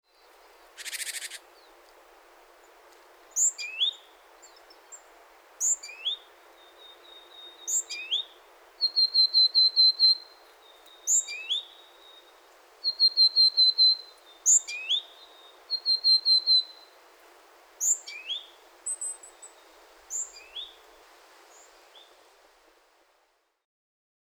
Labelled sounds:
Great Tit (Parus major)
- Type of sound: call
- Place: Gmina Lipowiec Kościelny, mławski, mazowieckie, Poland
- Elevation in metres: 160
- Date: 2017-02-27 10:30